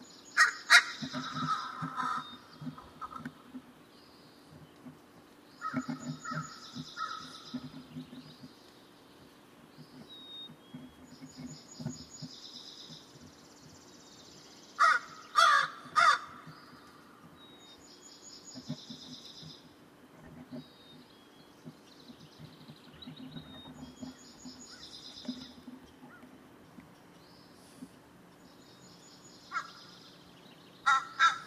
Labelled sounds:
American Crow (Corvus brachyrhynchos)
- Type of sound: call